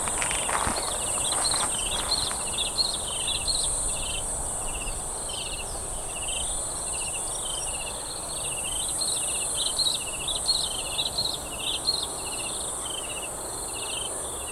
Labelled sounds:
Long-billed Crombec (Sylvietta rufescens)
- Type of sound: call
- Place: Zaagkuilsdrifr thornveld, Hammanskraal, Limpopo, South Africa
- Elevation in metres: 1000
- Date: 2020-12-20 05:30